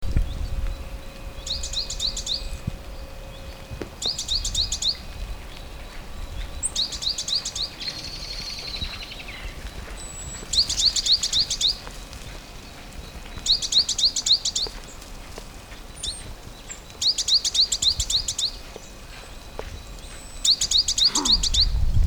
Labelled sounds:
Great Tit (Parus major)
- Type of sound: call
- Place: Kelling Heath, Norfolk, United Kingdom
- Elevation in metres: 30
- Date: 2015-03-29 12:30